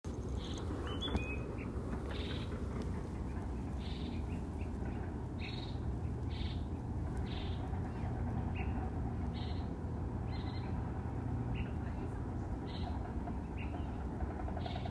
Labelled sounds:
Chestnut Bulbul (Hemixos castanonotus)
- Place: Hong Kong, Southern District, Hong Kong Island, China
- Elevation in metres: 240
- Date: 2021-12-01 15:00
- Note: Audio not edited. Recorded at secondary woodland